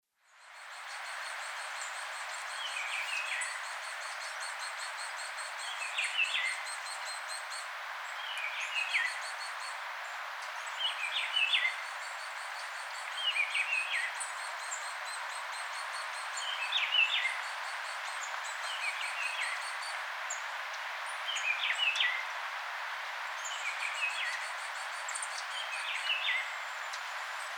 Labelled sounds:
Rufous-browed Peppershrike (Cyclarhis gujanensis)
- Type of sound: song
- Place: Bosque Paja Blanca, Chota, Cajamarca, Peru
- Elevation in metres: 2900
- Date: 2008-08-07 09:48